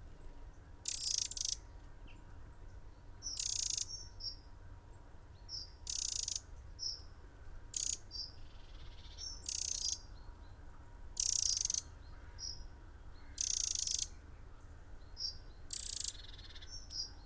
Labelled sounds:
Common Chaffinch (Fringilla coelebs)